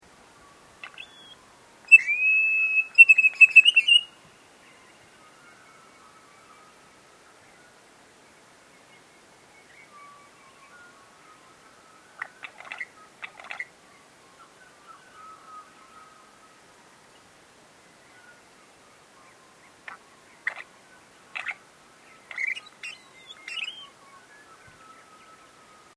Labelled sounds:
Spiny-cheeked Honeyeater (Acanthagenys rufogularis)
- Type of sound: song
- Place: Australia Amphitheatre, Finke Gorge NP, NT, Australia
- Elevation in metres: 610
- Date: 1993-09-03 6:11